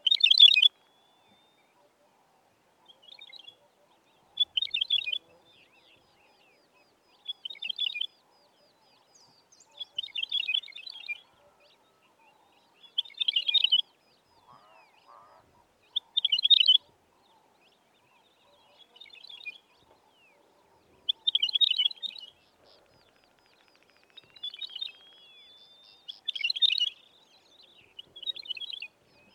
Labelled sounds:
Large-billed Lark (Galerida magnirostris)
- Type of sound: song